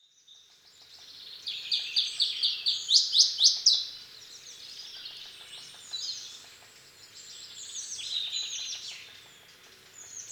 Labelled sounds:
Iberian Chiffchaff (Phylloscopus ibericus)
- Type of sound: song
- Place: Serranía de Ronda (near Cortes de la Frontera), Málaga, Andalucía, Spain
- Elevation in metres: 160
- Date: 2016-03-18 08:30